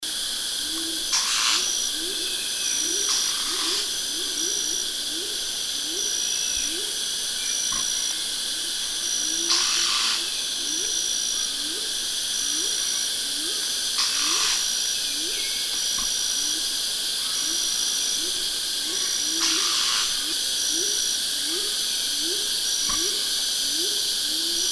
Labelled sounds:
Fire-maned Bowerbird (Sericulus bakeri)
- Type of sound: call
- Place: Keki Lodge area, Madang Province, Papua New Guinea
- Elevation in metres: 900
- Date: 2015-07-31 10:40
- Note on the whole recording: Shortly after seeing a male of this species, and about 100m from my observation, I made this recording without seeing the bird. However, it sounds like a bowerbird and when played to the Keki Lodge owner, Moyang, he immediately said it was Sericulus bakeri without any prompting or hesitation. The only other species likely to make this kind of vocalisation in this area at this altitude would be "Spotted" Catbird. Long-billed Honeyeater is superficially similar